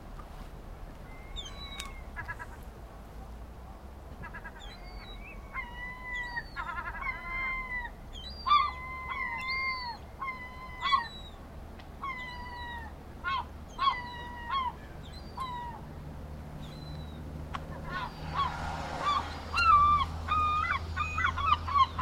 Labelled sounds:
European Herring Gull (Larus argentatus)
- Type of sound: call